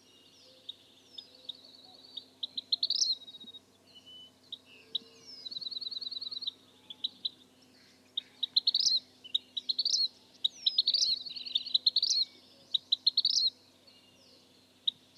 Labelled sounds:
Vermilion Flycatcher (Pyrocephalus obscurus)
- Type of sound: dawn song